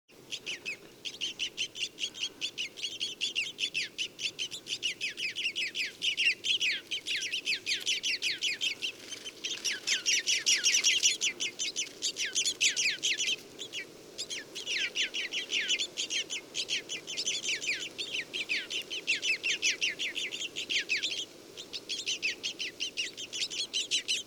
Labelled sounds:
Parrot Crossbill (Loxia pytyopsittacus)
- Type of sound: call
- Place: Tivedens National Park, Västergötland, Sweden
- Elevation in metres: 170
- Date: 2013-09-29 13:15
- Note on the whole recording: Calls from 4 feeding birds